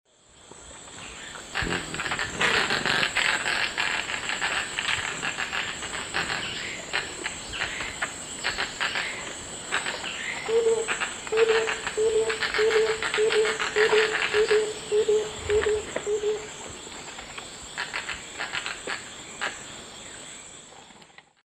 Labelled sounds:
Gilded Barbet (Capito auratus)
- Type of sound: call, song, calls
- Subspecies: punctatus
- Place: Sucumbíos: 'La Selva Jungle Lodge', n bank Río Napo, Ecuador
- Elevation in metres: 220
- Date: 1998-07-13